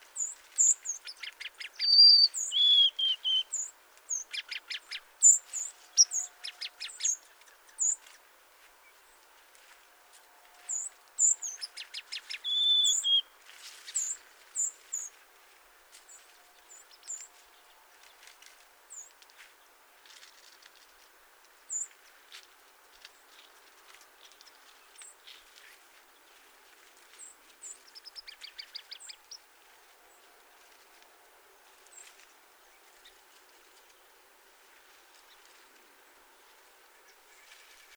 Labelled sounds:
White-throated Sparrow (Zonotrichia albicollis)